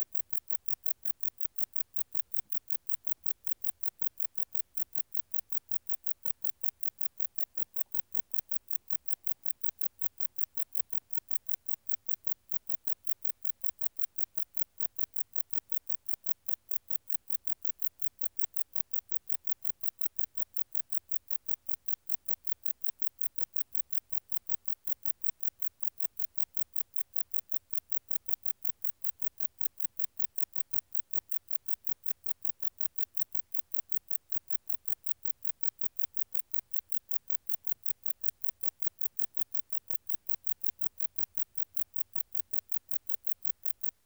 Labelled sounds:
Bog Bush-cricket (Metrioptera brachyptera)
- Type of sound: calling song